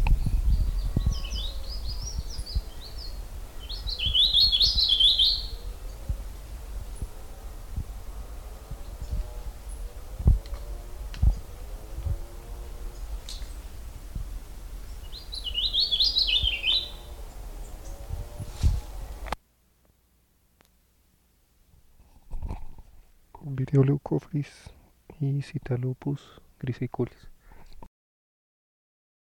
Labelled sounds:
Brown-capped Vireo (Vireo leucophrys)